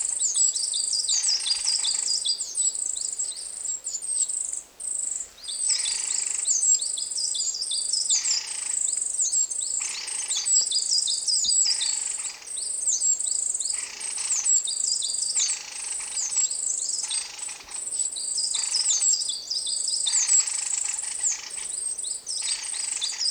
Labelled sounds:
Coal Tit (Periparus ater)